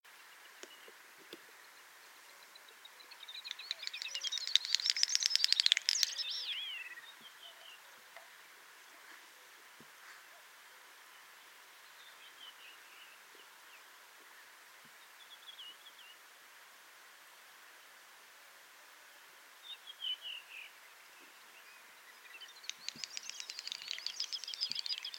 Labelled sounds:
Great Snipe (Gallinago media)
- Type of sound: song
- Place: Skjellbreid, Lierne Municipality, Trøndelag, Norway
- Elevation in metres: 650
- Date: 2020-06-20 22:00